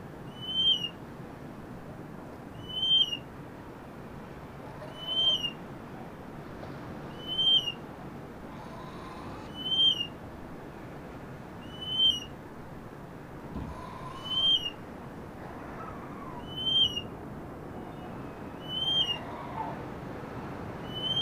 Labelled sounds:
Black-bellied Storm Petrel (Fregetta tropica)
- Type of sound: song